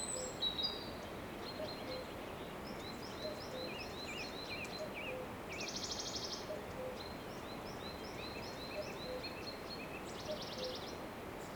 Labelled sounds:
Coal Tit (Periparus ater)
- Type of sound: song